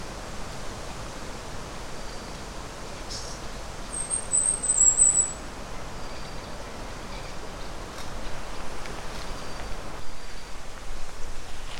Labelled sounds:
Chestnut-crowned Warbler (Phylloscopus castaniceps)
- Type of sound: song
- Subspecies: sinensis
- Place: Emei Feng, Fujian, China
- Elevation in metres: 950
- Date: 2017-04-28 10:30